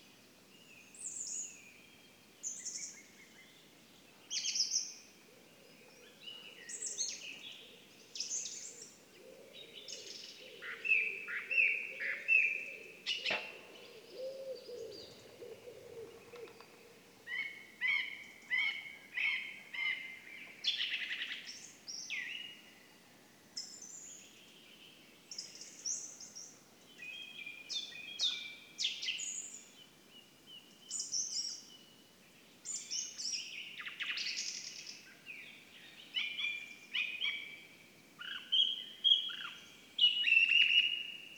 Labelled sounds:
Song Thrush (Turdus philomelos)
- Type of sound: song